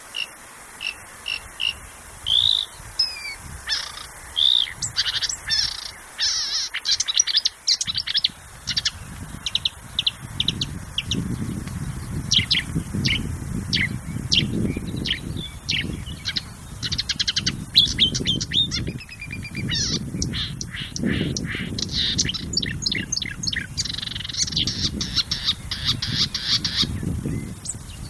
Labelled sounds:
Marsh Warbler (Acrocephalus palustris)
- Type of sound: song